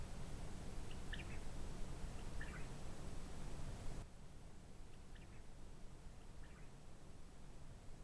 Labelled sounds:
Common Quail (Coturnix coturnix)
- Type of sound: call, flight call, nocturnal flight call
- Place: Stiens, Leeuwarden, Friesland, Netherlands
- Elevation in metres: 0
- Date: 2021-08-11 04:19